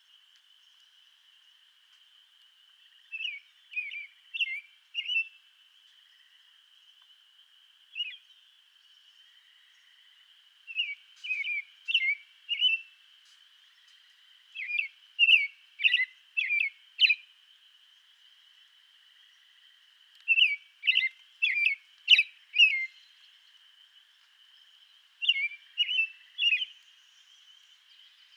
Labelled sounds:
American Robin (Turdus migratorius)
- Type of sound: call